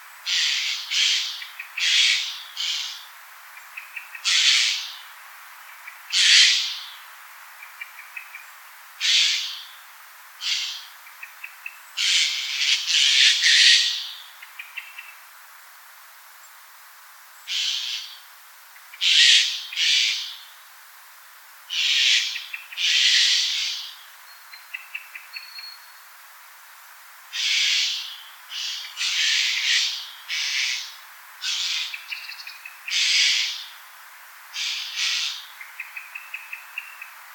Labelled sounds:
Eurasian Jay (Garrulus glandarius)
- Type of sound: call